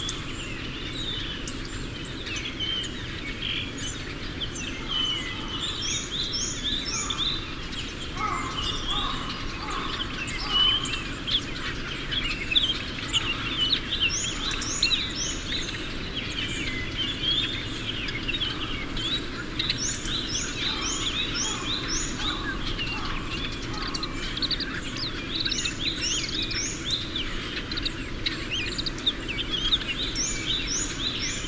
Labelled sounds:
Japanese Tit (Parus minor)